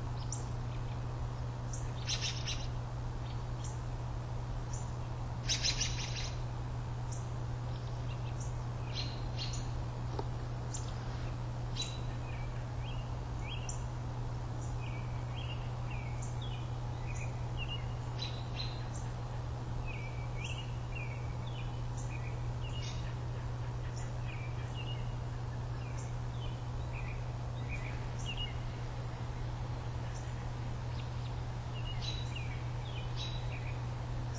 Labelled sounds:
American Robin (Turdus migratorius)
- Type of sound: call